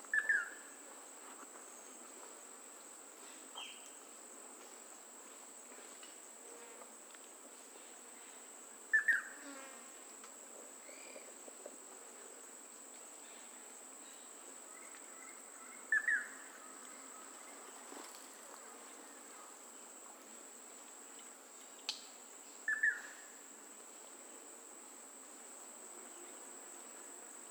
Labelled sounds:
Lance-tailed Manakin (Chiroxiphia lanceolata)
- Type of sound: call